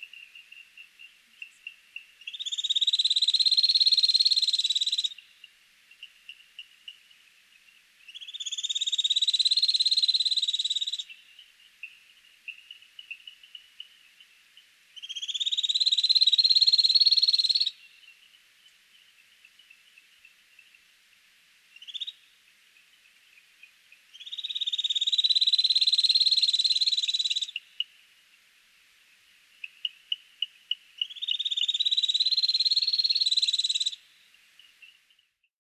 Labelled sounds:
Eye-ringed Thistletail (Asthenes palpebralis)
- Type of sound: song